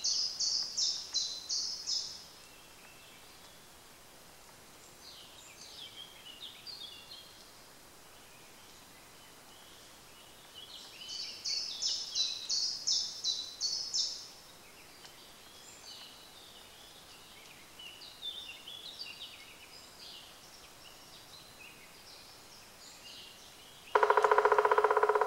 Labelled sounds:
Black Woodpecker (Dryocopus martius)